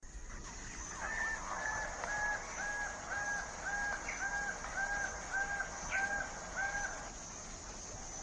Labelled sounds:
Laughing Falcon (Herpetotheres cachinnans)
- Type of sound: call
- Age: adult
- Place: Camp Site Sepriato2, Cusco, coordinates-11.49, -72.47, Peru
- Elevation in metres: 400
- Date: 2007-07-23 08:00
- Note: Calls of a perched bird. Found in a clearing in secondary forest